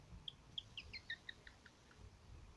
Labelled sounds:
Pearly-vented Tody-Tyrant (Hemitriccus margaritaceiventer)
- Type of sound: song
- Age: adult
- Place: Federal Department, Entre Rios, Argentina
- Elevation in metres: 60
- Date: 2020-06-13 18:30